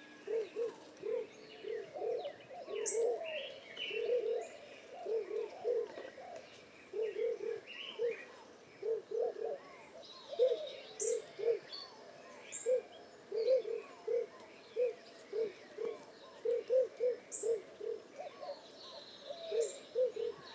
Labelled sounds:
Russet-crowned Motmot (Momotus mexicanus)